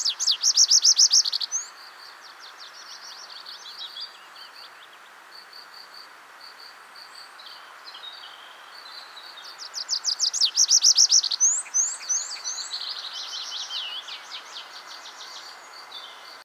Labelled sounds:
Tree Pipit (Anthus trivialis)
- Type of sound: song